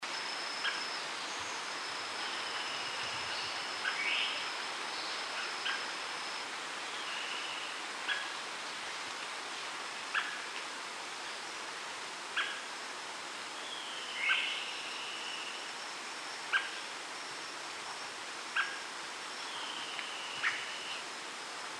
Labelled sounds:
White-winged Cotinga (Xipholena atropurpurea)
- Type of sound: call
- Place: Estação Ecológica de Murici, Murici, Alagoas, Brazil
- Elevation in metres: 600
- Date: 2017-11-05 7:00
- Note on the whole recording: DCB 743-1A